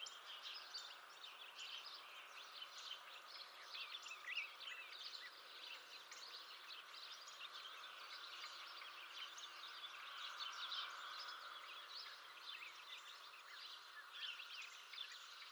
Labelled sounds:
Curve-billed Thrasher (Toxostoma curvirostre)
- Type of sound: call